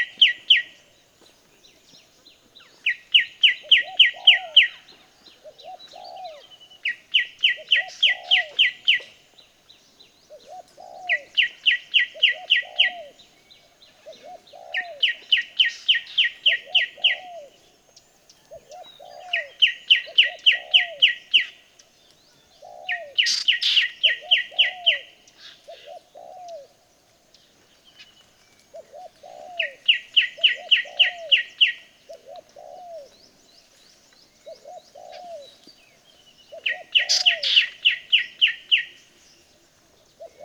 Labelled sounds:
Pin-striped Tit-Babbler (Mixornis gularis)
- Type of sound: song